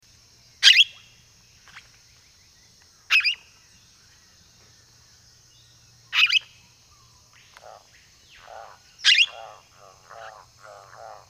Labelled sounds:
Orange-cheeked Parrot (Pyrilia barrabandi)
- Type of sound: call
- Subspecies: barrabandi
- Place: Yasuní Research Station, Parque Nacional Yasuní, Orellana, Ecuador
- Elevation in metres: 250
- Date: 2010-08-18 08:10